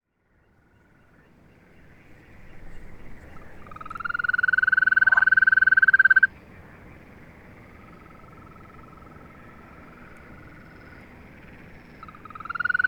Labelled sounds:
Green Toad (Bufotes viridis)
- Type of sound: advertisement call
- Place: Sentina Natural Regional Reserve, San Benedetto del Tronto, AP, Italy
- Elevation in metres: 0
- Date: 2023-05-05 02:30
- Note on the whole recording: Small pond